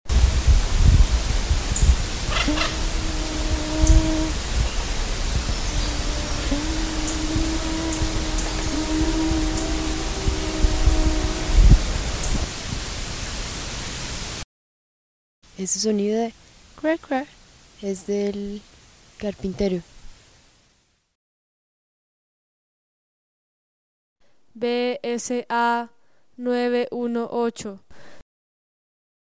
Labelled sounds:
Acorn Woodpecker (Melanerpes formicivorus)
- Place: PNN Alto Guanentá, Reserva Cachalú, Colombia
- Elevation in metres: 2000
- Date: 2000-01-15